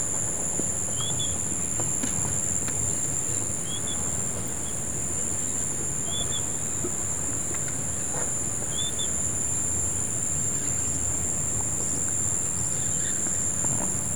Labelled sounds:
Yellow-breasted Crake (Laterallus flaviventer)
- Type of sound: song
- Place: Los Chiles, Provincia de Alajuela, Costa Rica
- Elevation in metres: 50
- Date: 2017-10-01 06:00